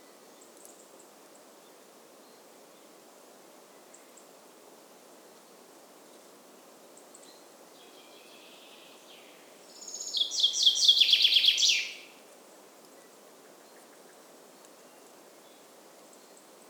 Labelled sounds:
Common Chaffinch (Fringilla coelebs)
- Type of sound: song